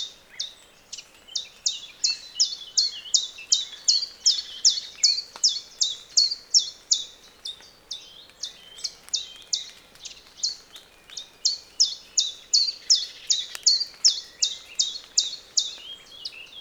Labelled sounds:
Common Chiffchaff (Phylloscopus collybita)